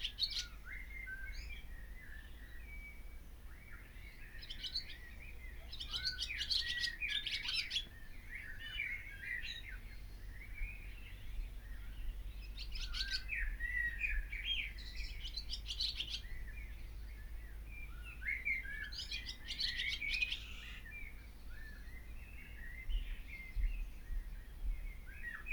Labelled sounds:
Barn Swallow (Hirundo rustica)
- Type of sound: song